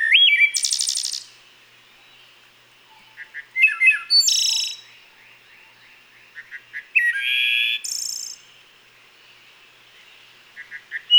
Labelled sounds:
Wood Thrush (Hylocichla mustelina)
- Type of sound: dawn song